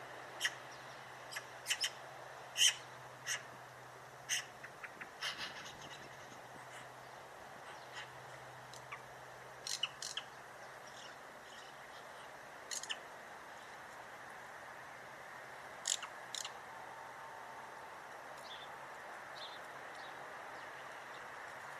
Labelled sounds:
Eurasian Magpie (Pica pica)
- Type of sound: imitating various sounds